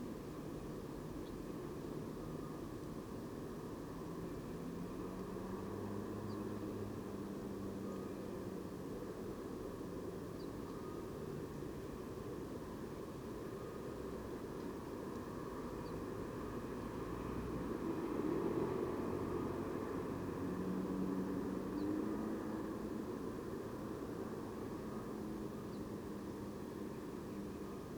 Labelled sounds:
Ortolan Bunting (Emberiza hortulana)
- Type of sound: flight call, nocturnal flight call
- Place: Leno, Provincia di Brescia, Lombardia, Italy
- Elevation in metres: 70
- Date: 2023-05-01 03:00